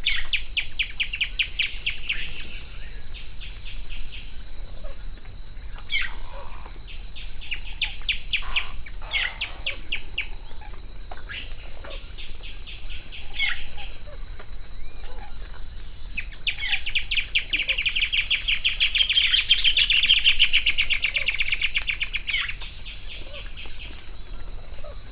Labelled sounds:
Band-tailed Hornero (Furnarius figulus)
- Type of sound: call